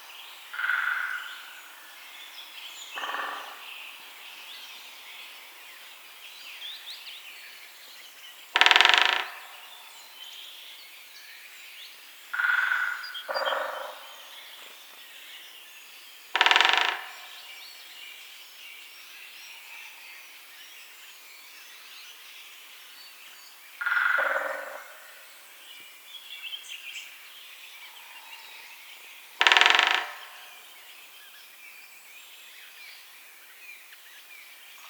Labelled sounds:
Great Spotted Woodpecker (Dendrocopos major)